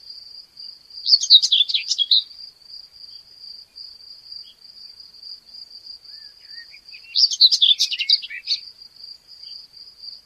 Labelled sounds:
Common Whitethroat (Curruca communis)
- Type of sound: song